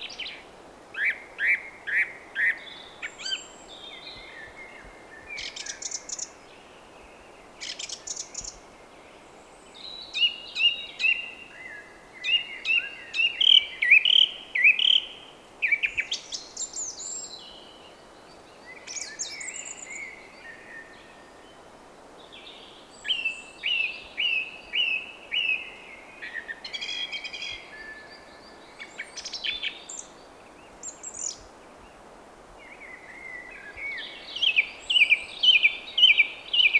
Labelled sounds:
Song Thrush (Turdus philomelos)
- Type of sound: song